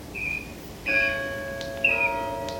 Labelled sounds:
Eurasian Dotterel (Charadrius morinellus)
- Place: Arrondissement de Molsheim (near Marlenheim), Bas-Rhin, Grand Est, France
- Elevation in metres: 200
- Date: 2022-09-01 03:30